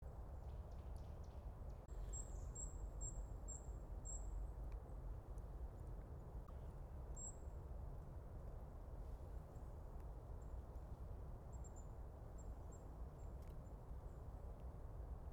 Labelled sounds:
Eurasian Treecreeper (Certhia familiaris)
- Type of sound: call
- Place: Cheboksary, gorod Cheboksary, Республика Чувашская - Чувашия, Russian Federation
- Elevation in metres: 190
- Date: 2013-10-31 10:30